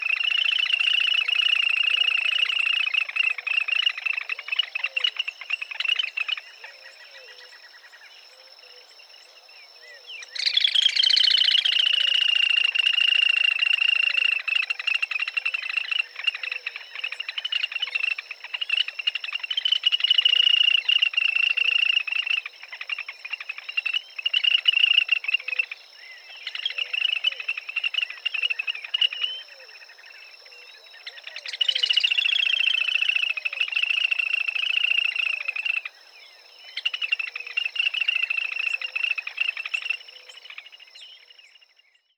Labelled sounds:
Russet-crowned Crake (Rufirallus viridis)
- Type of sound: duet